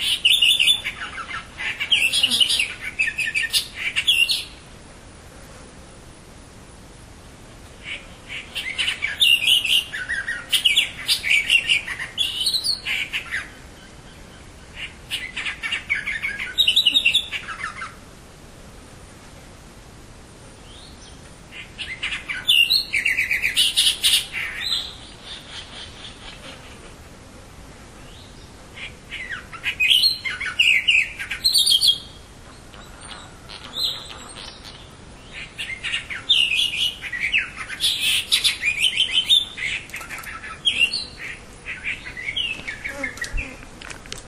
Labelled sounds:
Saipan Reed Warbler (Acrocephalus hiwae)
- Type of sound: song